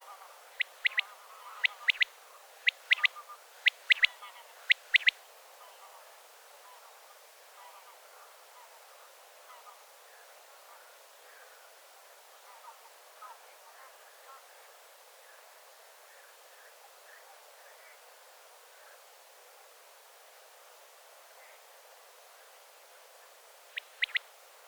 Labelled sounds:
Common Quail (Coturnix coturnix)
- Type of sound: song
- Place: Westbroek, De Bilt, Utrecht, Netherlands
- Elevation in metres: 0
- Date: 2017-06-16 23:05